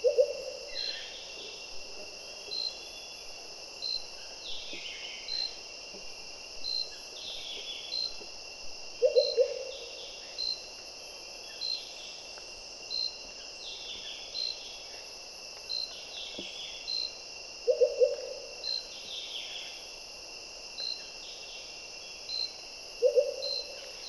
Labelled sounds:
Black-faced Coucal (Centropus melanops)
- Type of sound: song